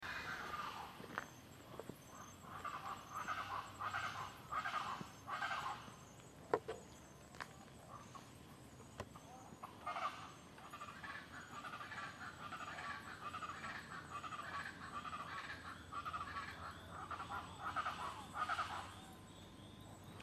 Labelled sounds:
Speckled Chachalaca (Ortalis guttata)
- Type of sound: call
- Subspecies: guttata
- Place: Lumbaqui, Sucumbíos, Ecuador
- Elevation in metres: 700
- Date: 2018-02-22 18:00